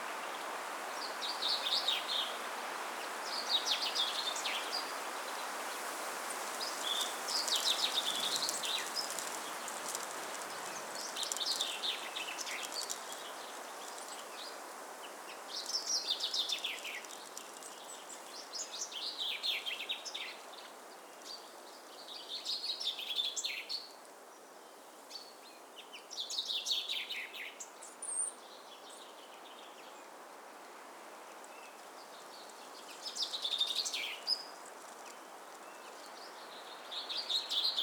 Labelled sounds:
Common Chaffinch (Fringilla coelebs)
- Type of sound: song